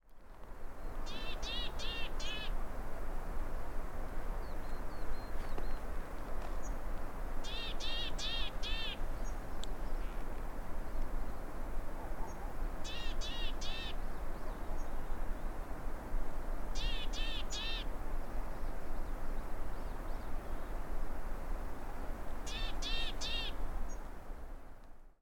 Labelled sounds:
Willow Tit (Poecile montanus)
- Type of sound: call
- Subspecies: songarus
- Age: adult
- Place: Jyrgalan - area around village, Kyrgyzstan
- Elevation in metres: 2300
- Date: 2022-07-16 08:00
- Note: Calls of presumed adult in spruce tree